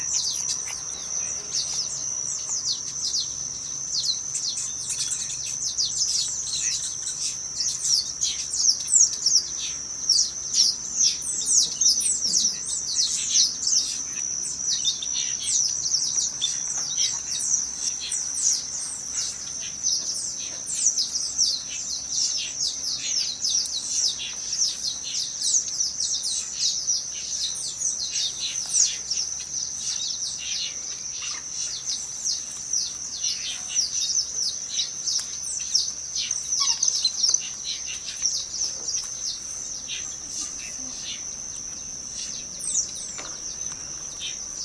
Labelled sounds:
Black-headed Weaver (Ploceus melanocephalus)
- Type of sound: call, song
- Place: Ludo--salinas e ribeira de São Lourenço (percurso norte), Portugal
- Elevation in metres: 0
- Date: 2022-08-26 09:40